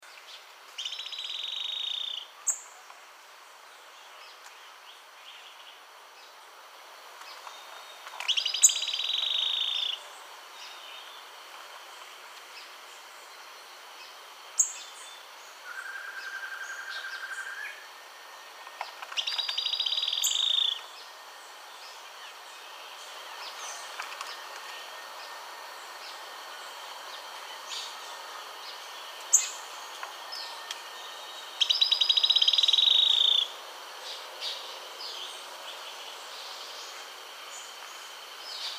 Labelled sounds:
Southern Beardless Tyrannulet (Camptostoma obsoletum)
- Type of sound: song
- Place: Ibagué, Tolima, Colombia
- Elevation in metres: 1200
- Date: 2016-09-16 09:30